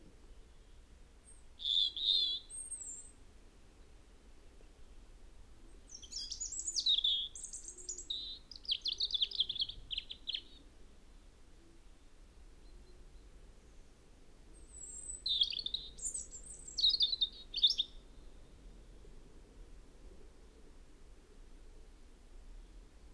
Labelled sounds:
European Robin (Erithacus rubecula)
- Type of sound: song